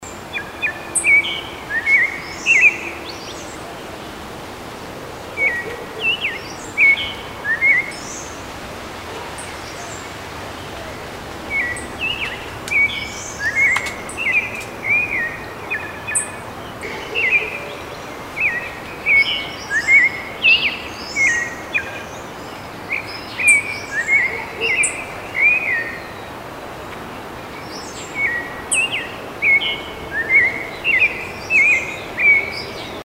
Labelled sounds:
Clay-colored Thrush (Turdus grayi)
- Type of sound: song
- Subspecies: casius
- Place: Hotel Bougainvillea, San Jose, Costa Rica
- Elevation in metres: 1500
- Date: 2012-06-29